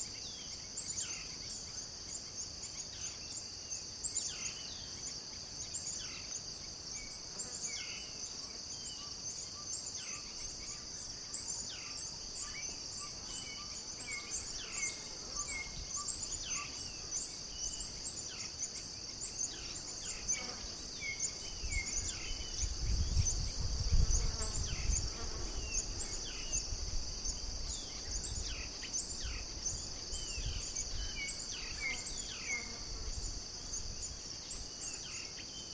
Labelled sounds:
Grey Penduline Tit (Anthoscopus caroli)